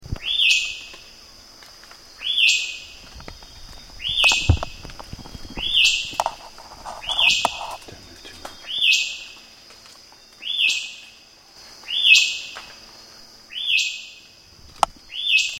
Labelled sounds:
Greater Melampitta (Megalampitta gigantea)
- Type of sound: song
- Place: Western Province; Tabubil, Ok Ma, Papua New Guinea
- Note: Previously published on AVoCet as AV10544. Certainty: 100%. ID determined by: not specifically indicated; recordist normally sees birds recorded and indicates if any question; matches XC cuts. GPS: xeno-canto